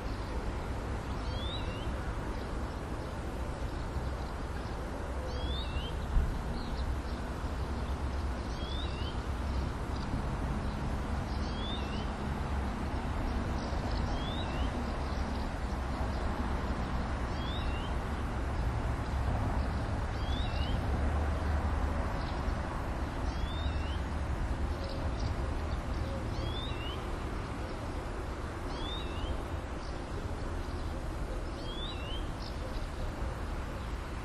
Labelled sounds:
European Greenfinch (Chloris chloris)
- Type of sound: begging call